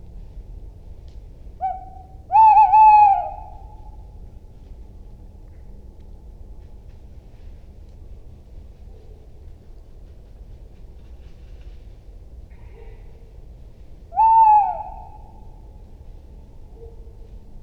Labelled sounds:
Tawny Owl (Strix aluco)
- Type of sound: song